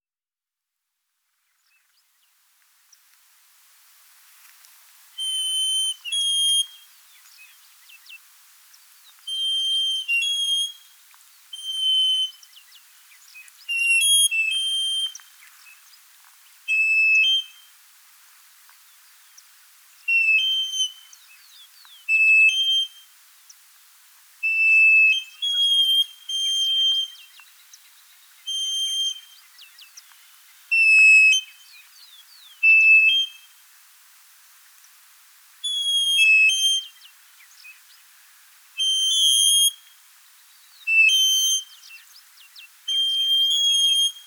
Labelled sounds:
Magellanic Oystercatcher (Haematopus leucopodus)
- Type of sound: call, duet
- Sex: female, male
- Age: adult
- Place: Y-150 - Humedal, Chile
- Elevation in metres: 130
- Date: 2023-10-13 07:00